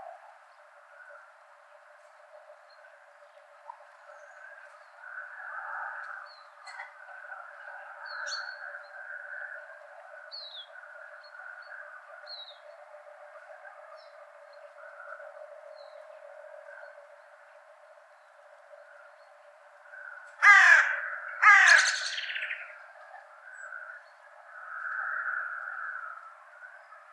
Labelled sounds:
Carrion Crow (Corvus corone)
- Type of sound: call